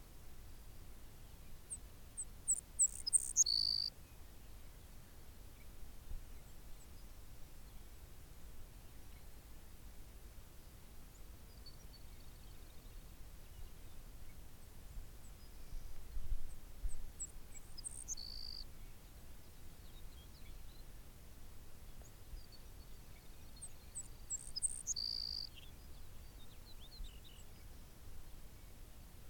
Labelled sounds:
Savannah Sparrow (Passerculus sandwichensis)
- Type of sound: song
- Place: Newell County No. 4 (near Rolling Hills), Division No. 2, Alberta, Canada
- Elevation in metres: 750
- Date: 2019-06-26 09:30